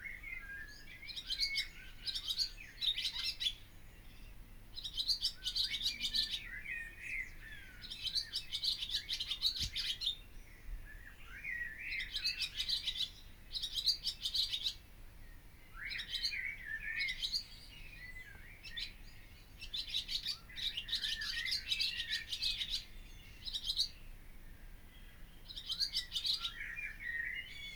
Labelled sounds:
Barn Swallow (Hirundo rustica)
- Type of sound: song